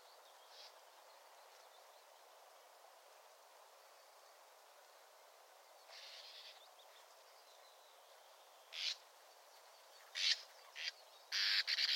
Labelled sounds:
Sand Martin (Riparia riparia)